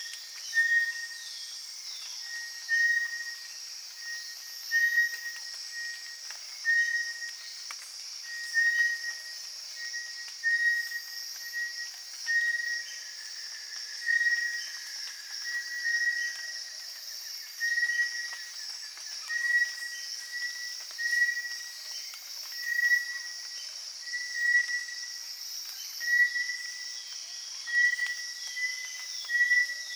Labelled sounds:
Bartlett's Tinamou (Crypturellus bartletti)
- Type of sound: song